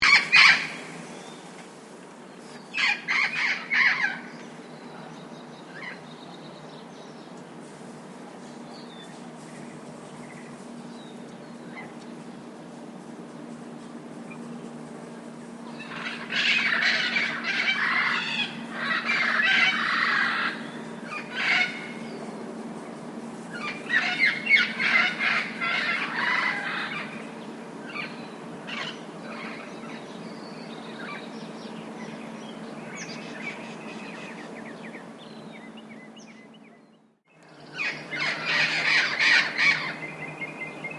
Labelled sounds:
Red-crowned Amazon (Amazona viridigenalis)
- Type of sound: call
- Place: Altadena residence, Los Angeles Cty., California, United States
- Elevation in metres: 460
- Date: 2012-06-28 19:05
- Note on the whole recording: Extended cut of grating calls and conversation. Birds perched on power poles on neighboring block. Recorded in residential area with ambient street noise filtered out below 150 Hz